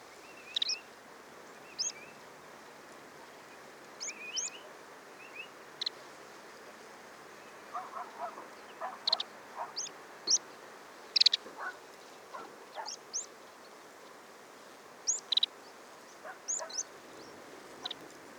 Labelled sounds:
Lapland Longspur (Calcarius lapponicus)
- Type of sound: call, flight call
- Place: Marck, Pas-de-Calais, Hauts-de-France, France
- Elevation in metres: 0
- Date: 2020-10-03 14:00